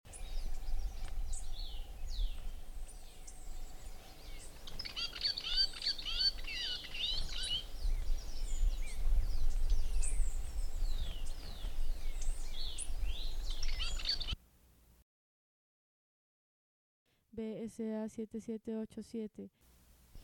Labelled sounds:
Scarlet-bellied Mountain Tanager (Anisognathus igniventris)
- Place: La Cristalina, Colombia
- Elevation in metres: 3100
- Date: 2002-02-22